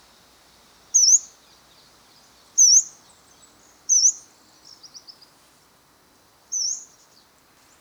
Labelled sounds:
Yellow-browed Warbler (Phylloscopus inornatus)
- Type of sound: call
- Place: Pinhal St. Julians, Carcavelos, Cascais, Lisbon, Portugal
- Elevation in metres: 20
- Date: 2024-02-19 09:30